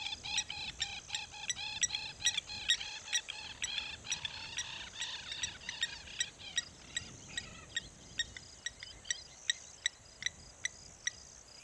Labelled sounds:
Blacksmith Lapwing (Vanellus armatus)
- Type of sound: alarm call